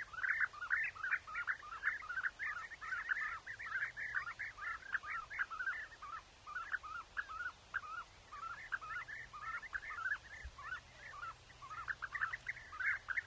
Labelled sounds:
European Bee-eater (Merops apiaster)